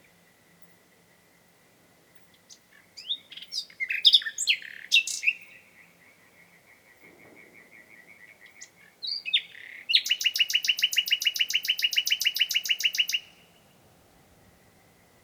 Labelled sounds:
Common Nightingale (Luscinia megarhynchos)
- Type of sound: song
- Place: Greifswald, Mecklenburg-Vorpommern, Germany
- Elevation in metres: 0
- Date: 2021-05-13 23:30
- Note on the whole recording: Bird sat in a willow bush, about 15m away; some European tree frogs in background; Tascam DR-100 MKiii + 40cm parabola; wav: 48kHz 24bit; 13m27s; mp3: 320kbps; no filters used; 11m35s